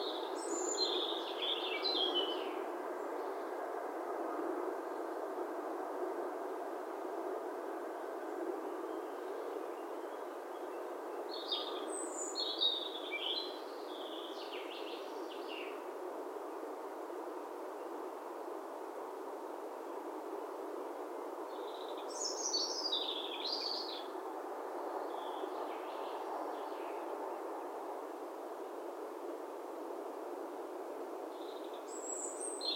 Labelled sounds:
European Robin (Erithacus rubecula)
- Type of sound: song